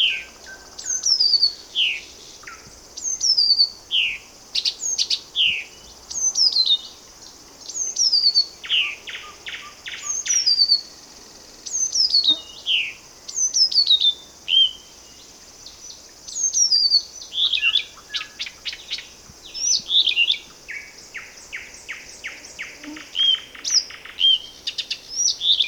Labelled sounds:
Blyth's Reed Warbler (Acrocephalus dumetorum)
- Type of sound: song